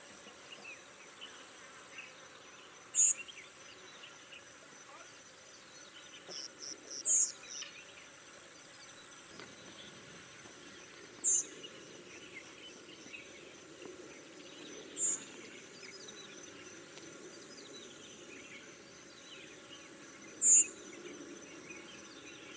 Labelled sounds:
Eyebrowed Thrush (Turdus obscurus)